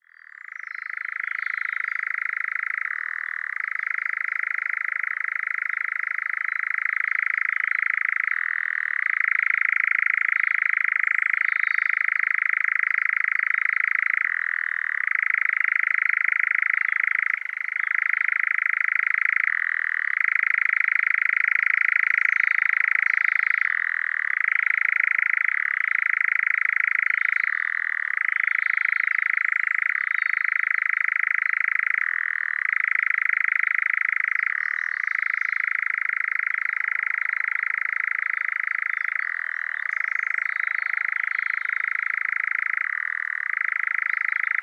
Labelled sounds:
European Nightjar (Caprimulgus europaeus)
- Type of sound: song
- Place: Rietmolen, Berkelland, Gelderland, Netherlands
- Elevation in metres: 20
- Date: 2016-06-27 22:30